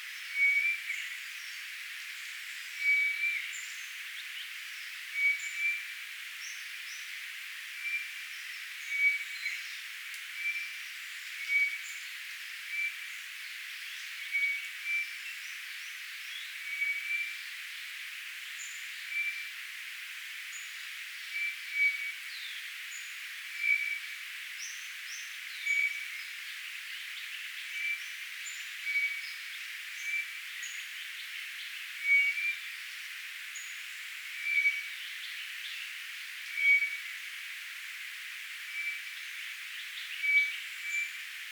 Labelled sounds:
Dark Batis (Batis crypta)
- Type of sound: call